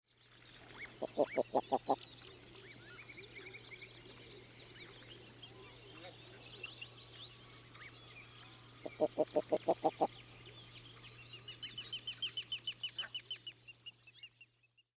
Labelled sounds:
Common Eider (Somateria mollissima)
- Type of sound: call
- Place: Stora Karlsö, Gotland, Sweden
- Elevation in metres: 30
- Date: 2019-06-04 08:00